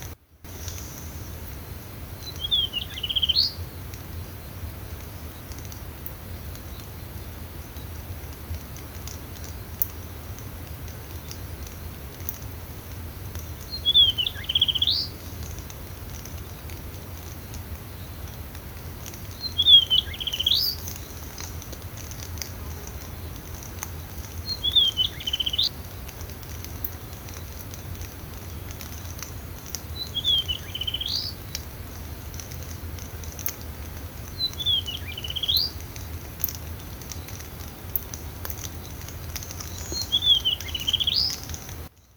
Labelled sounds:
Jerdon's Bush Chat (Saxicola jerdoni)